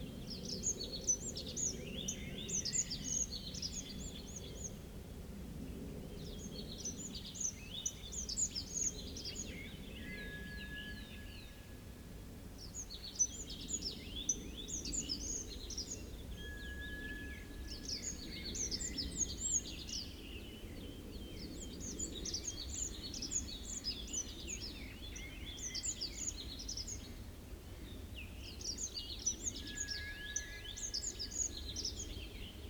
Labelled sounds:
Olive-backed Pipit (Anthus hodgsoni)
- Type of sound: song